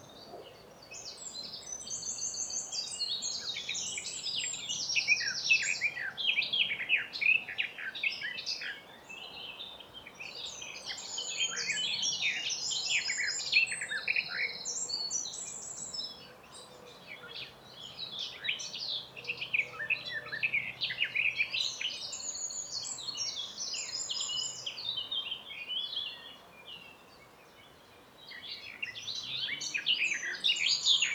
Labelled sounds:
Garden Warbler (Sylvia borin)
- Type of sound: song